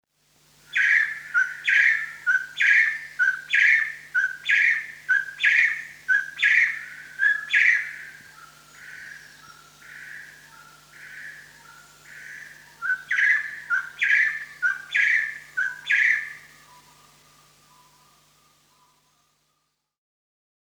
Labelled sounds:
Crimson-headed Partridge (Haematortyx sanguiniceps)
- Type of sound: song
- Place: Mount Kinabalu, Sabah, Borneo, Malaysia
- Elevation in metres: 1700